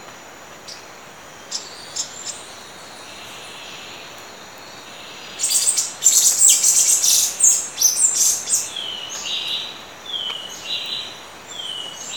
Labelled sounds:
Dusky-faced Tanager (Mitrospingus cassinii)
- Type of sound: song
- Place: San Francisco, Antioquia (Reserva Río Claro), Colombia
- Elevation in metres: 320
- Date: 2019-10-13 05:54